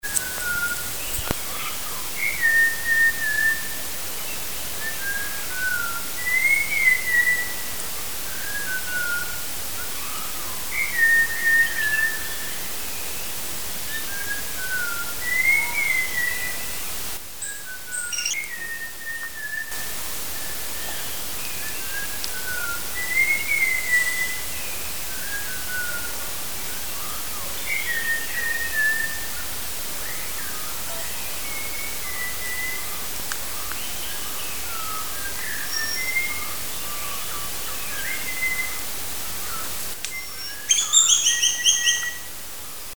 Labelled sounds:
Malabar Whistling Thrush (Myophonus horsfieldii)
- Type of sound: song
- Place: Matheran, Raigad, Maharashtra, India
- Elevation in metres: 150
- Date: 2016-05-23 08:30